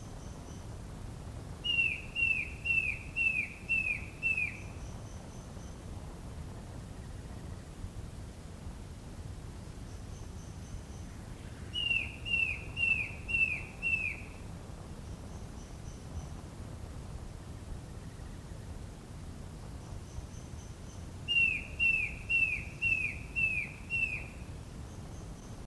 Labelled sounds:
Blue-lored Antbird (Percnostola immaculata)
- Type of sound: song